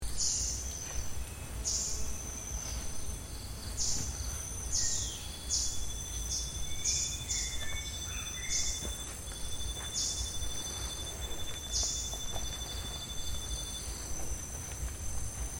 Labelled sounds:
Grey-headed Canary-flycatcher (Culicicapa ceylonensis)
- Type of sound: alarm call
- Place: Teak plantation, Vientiane Prefecture, Laos
- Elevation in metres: 200
- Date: 2018-11-10 18:30